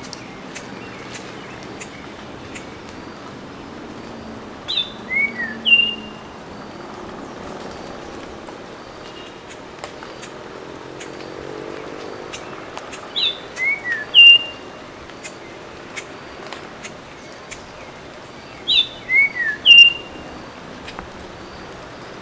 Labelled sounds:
Cinnamon-bellied Saltator (Saltator grandis)
- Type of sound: song